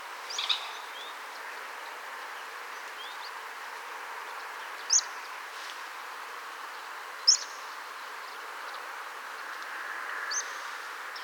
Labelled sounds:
Water Pipit (Anthus spinoletta)
- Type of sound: flight call